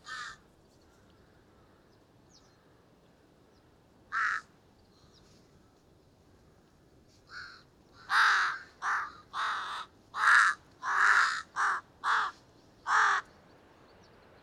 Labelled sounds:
Large-billed Crow (Corvus macrorhynchos)